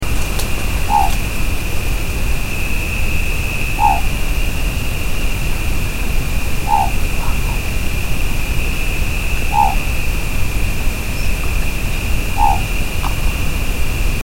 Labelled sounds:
Long-whiskered Owlet (Xenoglaux loweryi)
- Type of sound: song
- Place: Abra Patricia, San Martin, Peru
- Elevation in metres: 1900
- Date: 2010-09-21 1:00
- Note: This bird was a presumed male. A second bird (female?) was calling simultaneously in the background (to soft to hear on the recording). The bird was perched about 6m away